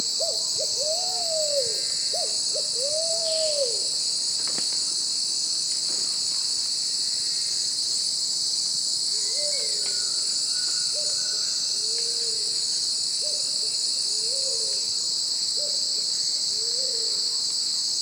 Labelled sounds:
Pale-vented Pigeon (Patagioenas cayennensis)
- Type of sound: song
- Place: Reserva Natural Palmarí, Rio Javarí, AM, Brazil
- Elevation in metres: 80
- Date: 2018-08-30 09:00